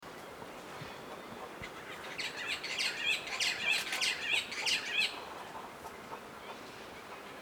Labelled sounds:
Rüppell's Starling (Lamprotornis purpuroptera)
- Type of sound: call
- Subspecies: purpuroptera
- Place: Nchorora Spring, Lake Bogoria, Kenya
- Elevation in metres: 1000
- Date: 2018-11-03 11:10